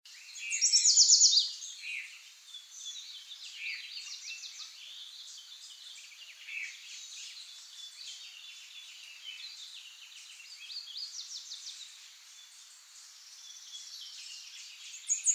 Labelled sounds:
American Yellow Warbler (Setophaga aestiva)
- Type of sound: song
- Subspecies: sonorana
- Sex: male
- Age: adult
- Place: San Pedro River National Conservation Area (San Pedro House), Cochise County, Arizona, United States
- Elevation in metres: 1200
- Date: 2013-06-16 09:09
- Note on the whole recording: interval shortened at 0:44